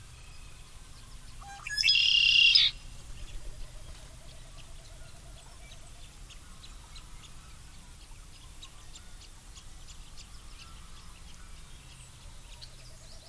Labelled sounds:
Red-winged Blackbird (Agelaius phoeniceus)
- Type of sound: call, song
- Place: Foam Lake No. 276 (near Leslie), Division No. 10, Saskatchewan, Canada
- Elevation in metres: 550
- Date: 2013-06-21 21:00
- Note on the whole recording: Modifications: None